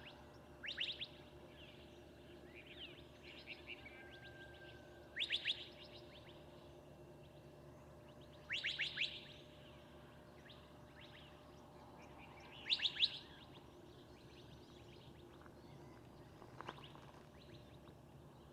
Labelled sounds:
Curve-billed Thrasher (Toxostoma curvirostre)
- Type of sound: call